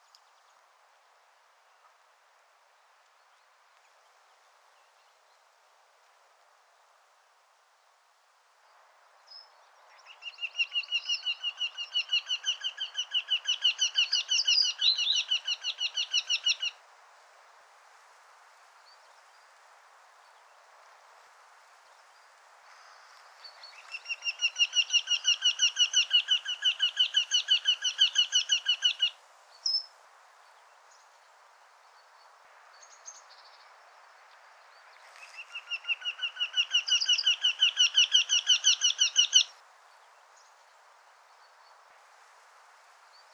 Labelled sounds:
Eurasian Wryneck (Jynx torquilla)
- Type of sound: song